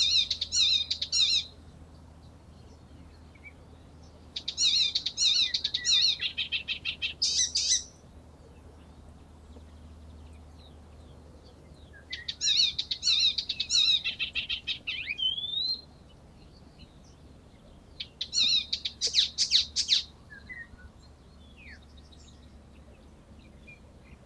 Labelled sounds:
Icterine Warbler (Hippolais icterina)
- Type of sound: song